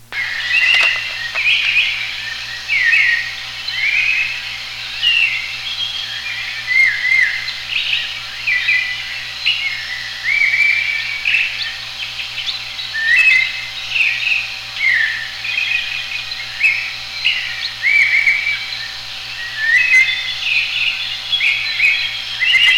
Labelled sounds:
White-throated Thrush (Turdus assimilis)
- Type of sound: song
- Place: Tamaulipas, Rancho del Cielo, Mexico
- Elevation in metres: 1280
- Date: 1983-06-07